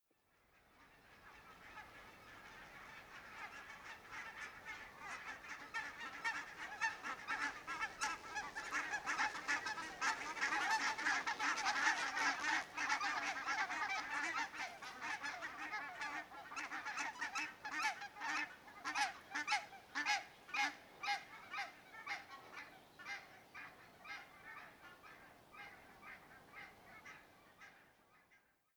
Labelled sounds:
Barnacle Goose (Branta leucopsis)
- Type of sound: flight call
- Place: Orjaku, Hiiumaa vald, Hiiu maakond, Estonia
- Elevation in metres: 10
- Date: 2019-05-08 19:30
- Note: A flock of migrants